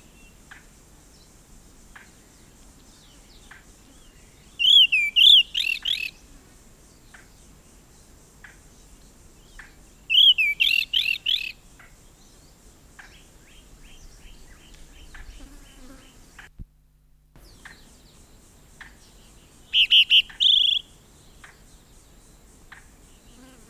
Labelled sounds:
Kurrichane Thrush (Turdus libonyana)
- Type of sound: song